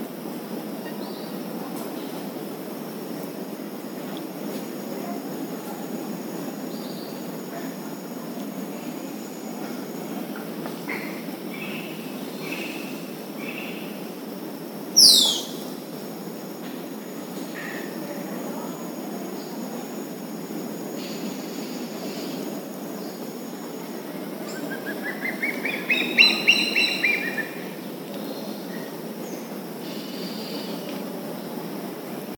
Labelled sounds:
Common Black Hawk (Buteogallus anthracinus)
- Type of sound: song